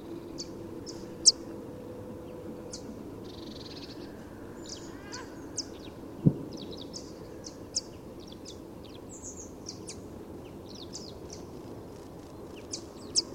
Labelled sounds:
Zitting Cisticola (Cisticola juncidis)
- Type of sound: call